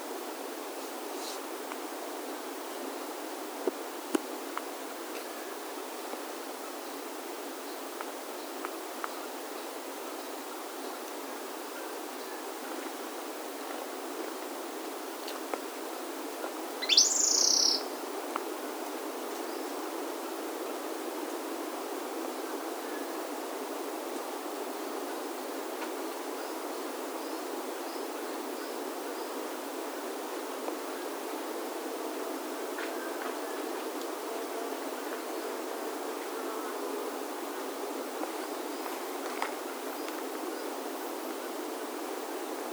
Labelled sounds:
Yellow-bellied Chat-Tyrant (Silvicultrix diadema)
- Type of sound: call